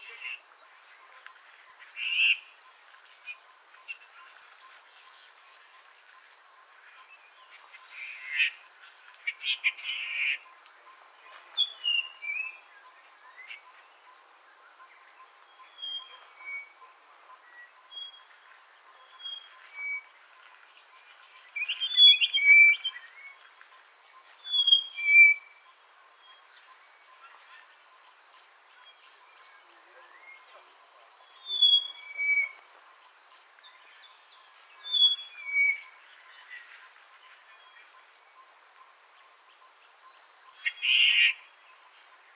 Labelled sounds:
Brown-throated Wattle-eye (Platysteira cyanea)